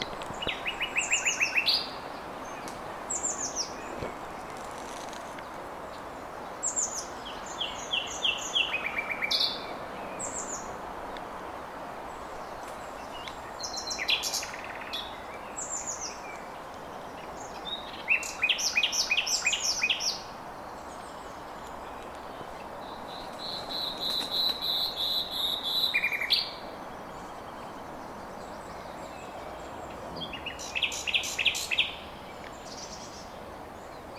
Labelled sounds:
Common Nightingale (Luscinia megarhynchos)
- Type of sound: song
- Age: adult
- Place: Starbo, Uppsala, Uppsala, Uppsala län, Sweden
- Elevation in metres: 30
- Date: 2022-05-11 07:30